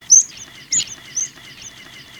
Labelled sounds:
European Rock Pipit (Anthus petrosus)
- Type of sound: call
- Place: Uusikaupunki, Southwest Finland, Finland
- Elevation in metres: 10
- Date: 2011-06-17 07:00